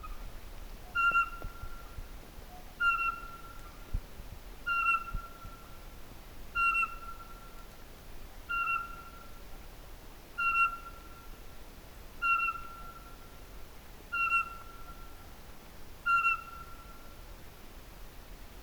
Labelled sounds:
Eurasian Pygmy Owl (Glaucidium passerinum)
- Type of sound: song
- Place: Uppsala, Uppsala län, Sweden
- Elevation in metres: 40
- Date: 2022-09-18 07:10